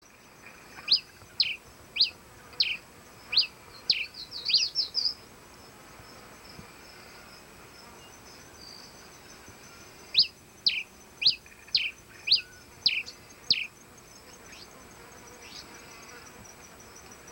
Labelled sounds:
Red Pileated Finch (Coryphospingus cucullatus)
- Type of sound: song
- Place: Dunas, área de proteção ambiental, Las Acácias - Pelotas, Rio Grande do Sul, Brazil
- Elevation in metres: 0
- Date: 2008-02-22 11:35